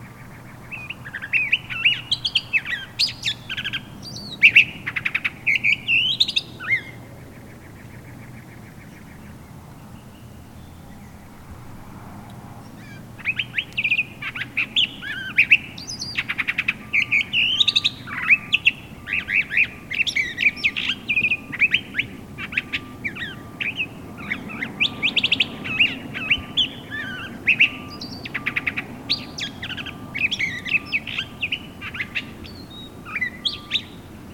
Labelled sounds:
Curve-billed Thrasher (Toxostoma curvirostre)
- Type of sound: song